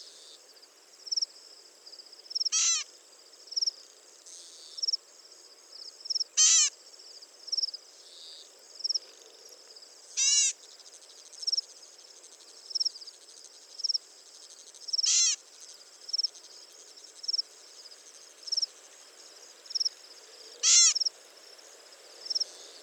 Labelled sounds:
Golden-headed Cisticola (Cisticola exilis)
- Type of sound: call